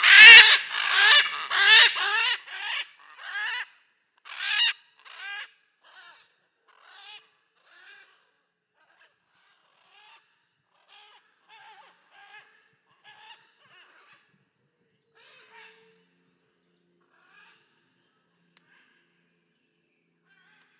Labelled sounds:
Military Macaw (Ara militaris)
- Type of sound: call